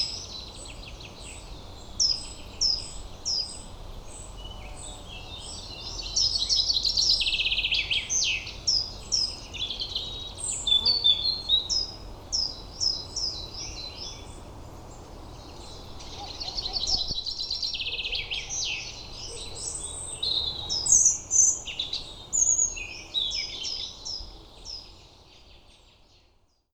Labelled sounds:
European Robin (Erithacus rubecula)
- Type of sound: song